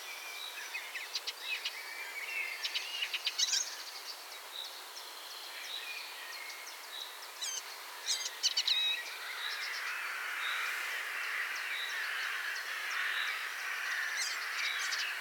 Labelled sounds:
Icterine Warbler (Hippolais icterina)
- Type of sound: song
- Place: Gemeinde Schlins (near Schlins), Feldkirch, Vorarlberg, Austria
- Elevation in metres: 600
- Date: 2018-05-03
- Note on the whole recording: in a very dense shrub in a meadow (Magerwiese), on migration